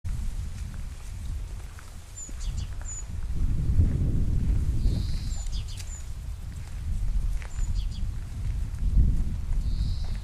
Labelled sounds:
Great Tit (Parus major)
- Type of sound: call
- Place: sevilla, andalucía, Spain
- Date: 2015-01-20